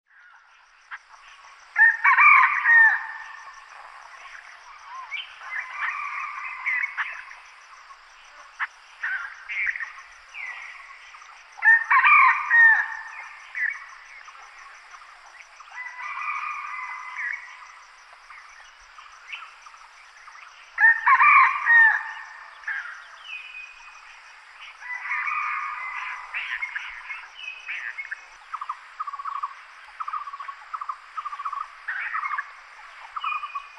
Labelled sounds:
Red Junglefowl (Gallus gallus)
- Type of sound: song
- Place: Nameri National Park, Assam, India
- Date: 2007-03-29